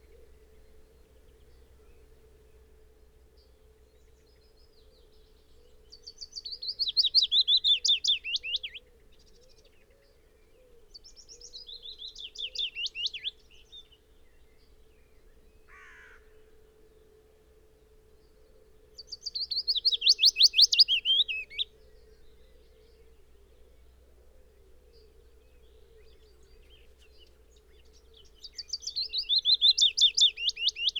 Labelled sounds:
Willow Warbler (Phylloscopus trochilus)
- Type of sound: song